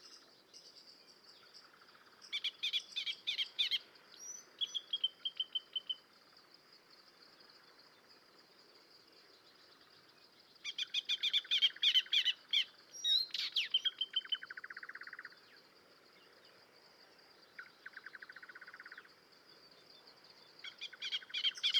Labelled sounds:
Littoral Rock Thrush (Monticola imerina)
- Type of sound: song